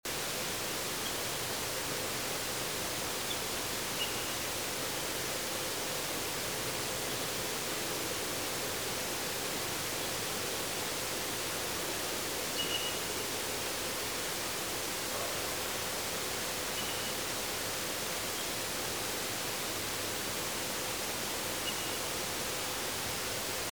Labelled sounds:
Eurasian Oystercatcher (Haematopus ostralegus)
- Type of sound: call, flight call, nocturnal flight call
- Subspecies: ostralegus
- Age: adult
- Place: Sgeith Chùrr, Highland, Scotland, United Kingdom
- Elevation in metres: 220
- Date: 2020-06-12 01:00
- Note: double and single notes